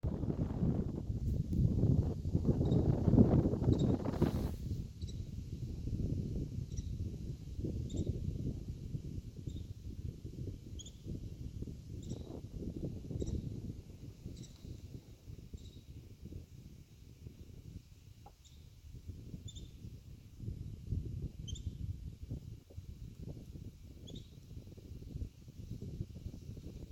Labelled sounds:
Water Rail (Rallus aquaticus)
- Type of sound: call
- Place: Gräsö, Sweden
- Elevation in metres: 0
- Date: 2018-10-06 14:00